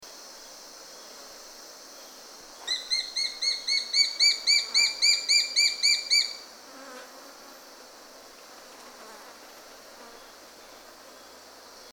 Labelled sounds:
Variable Goshawk (Accipiter hiogaster)
- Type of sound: call
- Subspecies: bougainvillei
- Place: Mt Austen, Guadalcanal, Solomon Islands
- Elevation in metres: 300
- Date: 2015-09-20 10:37